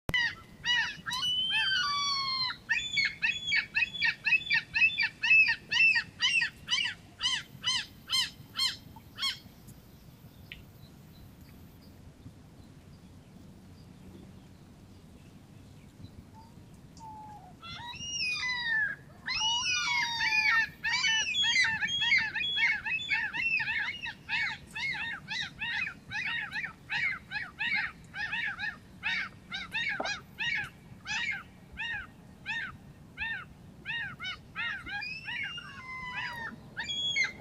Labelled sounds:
Common Gull (Larus canus)
- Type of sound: call
- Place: Dahme-Spreewald (Wolziger See), Brandenburg, Germany
- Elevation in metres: 30
- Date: 2016-07-20 07:25